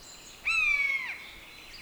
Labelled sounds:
Common Buzzard (Buteo buteo)
- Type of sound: call
- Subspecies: buteo
- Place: Szokolya-Sernevall (near Szokolya), Vác District, Pest County, Hungary
- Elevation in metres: 260
- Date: 2012-04-12 09:00